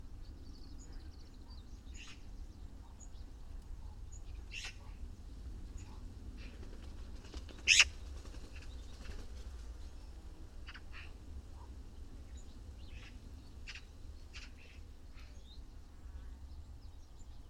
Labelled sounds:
Eurasian Magpie (Pica pica)
- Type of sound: call
- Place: Ballymoney, Wexford, County Wexford, Ireland
- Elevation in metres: 40
- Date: 2022-08-25 09:00